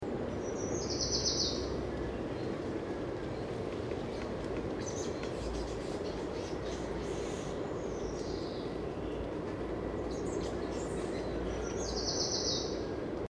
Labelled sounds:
Mangrove Warbler (Setophaga petechia)
- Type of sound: song
- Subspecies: petechia
- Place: Oistins, Christ Church, Barbados
- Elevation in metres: 10
- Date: 2019-08-25 08:00